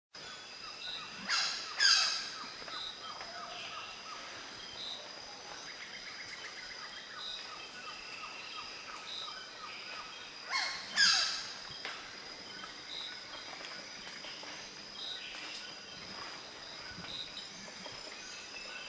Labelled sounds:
Black-necked Red Cotinga (Phoenicircus nigricollis)
- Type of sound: call
- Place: Novo Progresso, Pará, Brazil
- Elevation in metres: 100
- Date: 2008-07-24 08:30
- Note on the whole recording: land forest. Intervals between sequences were shortened